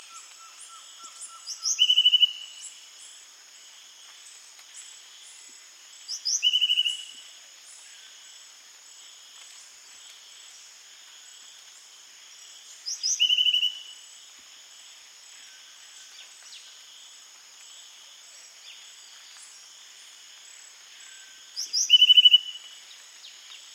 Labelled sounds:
White-breasted Wood Wren (Henicorhina leucosticta)
- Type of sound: song
- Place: 'piste Armontabo', piste de Saut Maripa, Saint-Georges, French Guiana
- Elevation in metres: 90
- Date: 2019-01-26 08:00